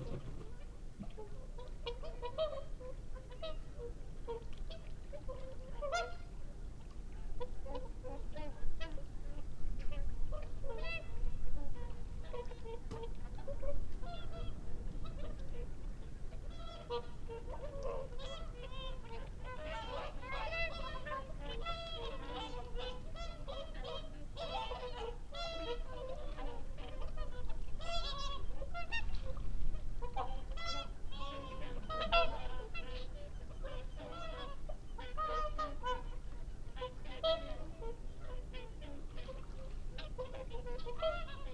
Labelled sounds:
Whooper Swan (Cygnus cygnus)